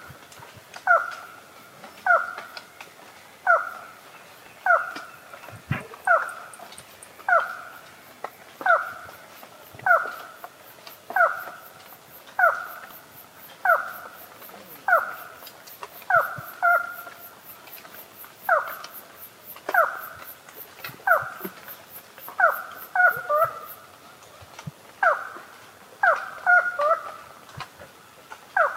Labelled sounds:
Cryptic Forest Falcon (Micrastur mintoni)
- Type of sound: song